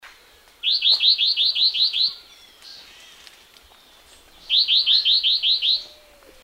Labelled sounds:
Mangrove Vireo (Vireo pallens)
- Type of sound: song
- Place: Tikal National Park, old airstrip, Peten, Guatemala
- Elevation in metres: 240
- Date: 2013-03-11 07:00